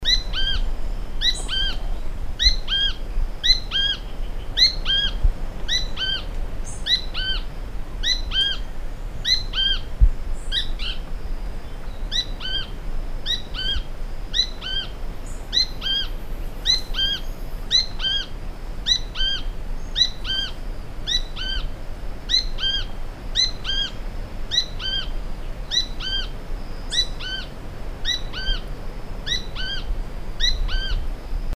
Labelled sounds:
Stripe-breasted Spinetail (Synallaxis cinnamomea)
- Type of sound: song
- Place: RNA Hormiguero de Torcoroma, Ocaña, Norte de Santander, Colombia
- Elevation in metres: 1600
- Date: 2007-06-18 16:40